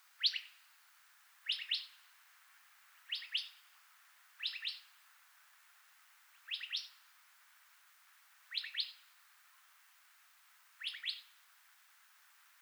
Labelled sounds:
Curve-billed Thrasher (Toxostoma curvirostre)